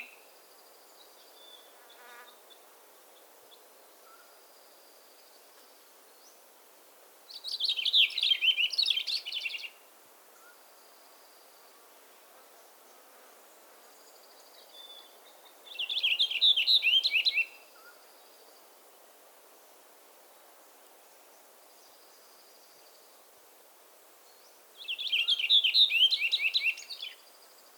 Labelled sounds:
Cassin's Finch (Haemorhous cassinii)
- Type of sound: song